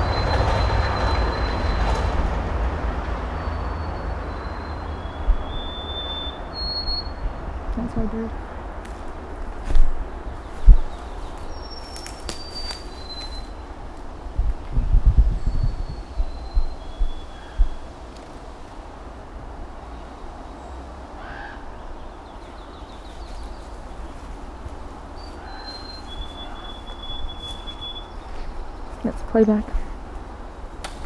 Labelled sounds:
White-throated Sparrow (Zonotrichia albicollis)
- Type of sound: song